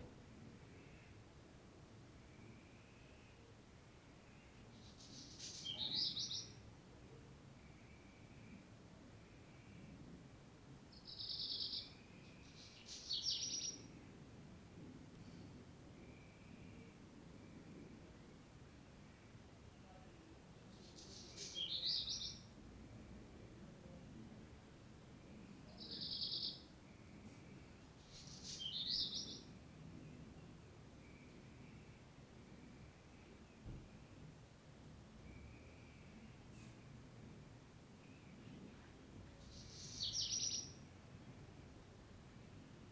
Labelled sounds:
Black Redstart (Phoenicurus ochruros)
- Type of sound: song